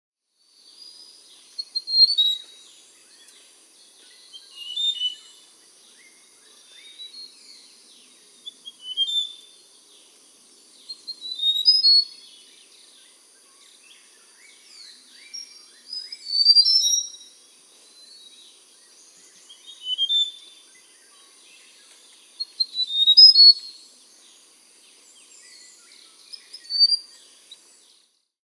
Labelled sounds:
Mountain Tailorbird (Phyllergates cucullatus)
- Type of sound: song
- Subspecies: malayanus
- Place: Fraser's Hill, Pahang, Malaysia
- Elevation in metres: 1200
- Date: 2019-09-15 08:00